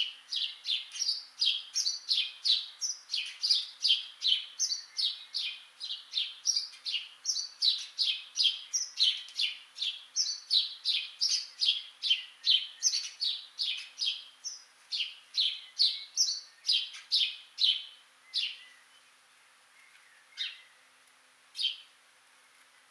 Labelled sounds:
House Sparrow (Passer domesticus)